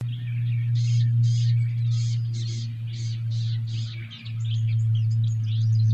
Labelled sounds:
Usambara Double-collared Sunbird (Cinnyris usambaricus)
- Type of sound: call
- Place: Magamba, west usambara, Tanzania
- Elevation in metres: 1700
- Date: 2022-09-22 7:21